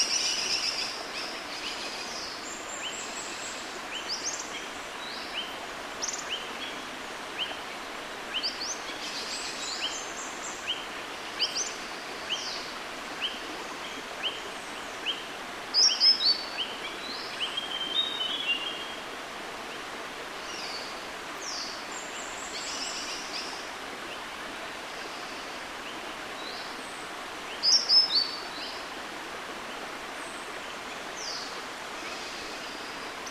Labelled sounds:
Citrine Canary-flycatcher (Culicicapa helianthea)